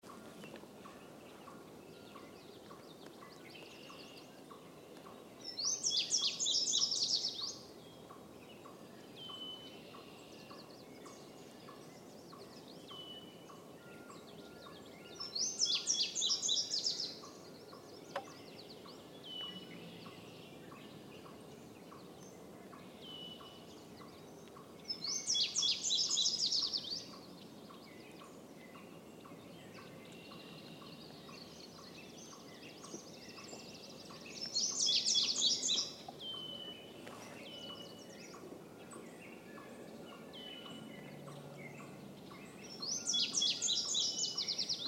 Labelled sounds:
Indigo Bunting (Passerina cyanea)
- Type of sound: song
- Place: Lodi (near Hector), Seneca County, New York, United States
- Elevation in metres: 340
- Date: 2020-06-01 07:30